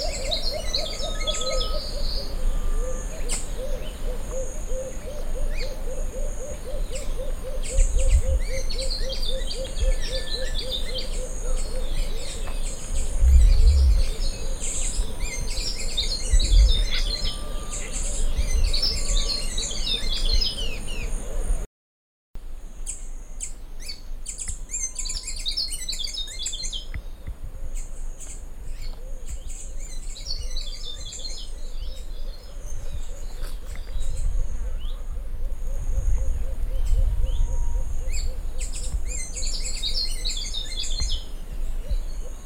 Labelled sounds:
Palau Fantail (Rhipidura lepida)
- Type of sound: song